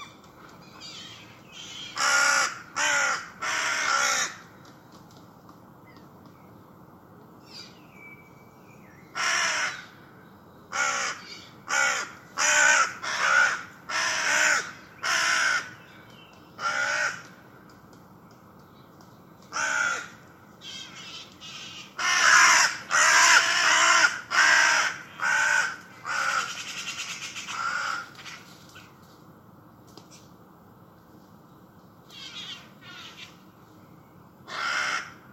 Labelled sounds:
Hooded Crow (Corvus cornix)
- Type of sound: alarm call